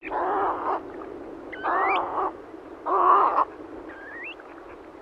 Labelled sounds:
Snowy Egret (Egretta thula)
- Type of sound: call
- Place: Laguna Paraiso, Lima, Peru
- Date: 2008-07-23 12:00
- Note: ID certainty 100%. (Archiv. tape 531 side A track 83 seq. A)